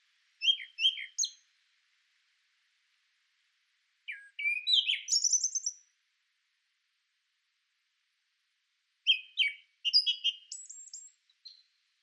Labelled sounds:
Japanese Thrush (Turdus cardis)
- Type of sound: song